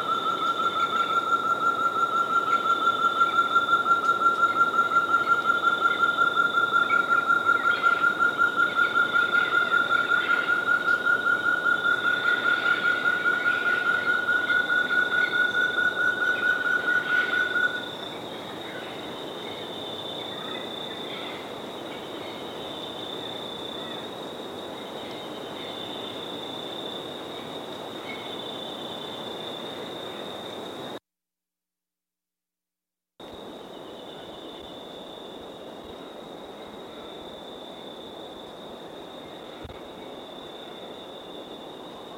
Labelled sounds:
Schwartz's Antthrush (Chamaeza turdina)
- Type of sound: song